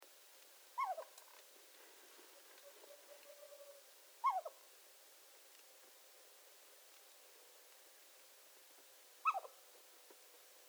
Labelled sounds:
Western Screech Owl (Megascops kennicottii)
- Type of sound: call, song
- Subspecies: aikeni
- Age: adult
- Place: Las Cienegas NCA (lower Cienega Creek), Pima County, Arizona, United States
- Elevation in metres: 1300
- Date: 2020-05-14 04:09
- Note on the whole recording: the female probably overhead, giving little chortles (kew-du-du of Pieplow?), the male singing off to the side, as a guess